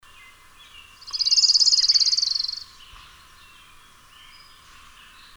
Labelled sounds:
Orange-crowned Warbler (Leiothlypis celata)
- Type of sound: song
- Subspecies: lutescens
- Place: Juanita Bay Park, King County, WA, United States
- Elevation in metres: 5
- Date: 2009-04-18 10:15